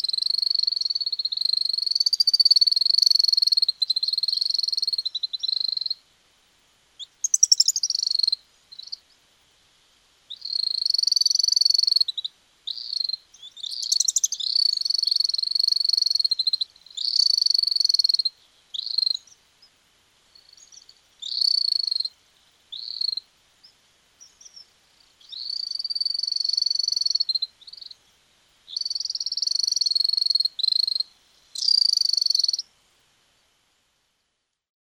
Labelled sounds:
Lark-like Brushrunner (Coryphistera alaudina)
- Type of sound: song